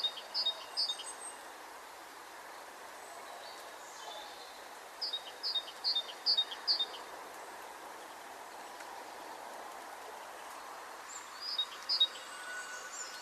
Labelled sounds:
Great Tit (Parus major)
- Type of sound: song